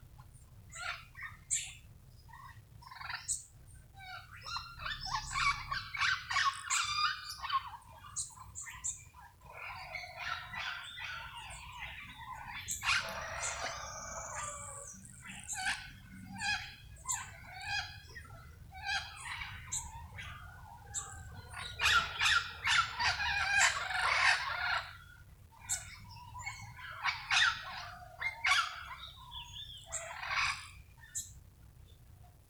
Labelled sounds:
Red-tailed Amazon (Amazona brasiliensis)
- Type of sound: song
- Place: Cananéia, Cananéia, São Paulo, Brazil
- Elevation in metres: 10
- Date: 2020-05-27 06:45